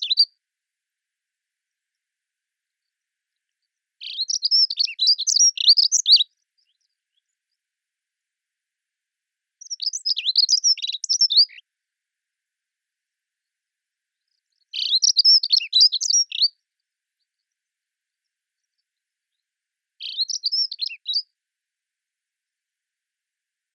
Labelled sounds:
Dunnock (Prunella modularis)
- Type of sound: song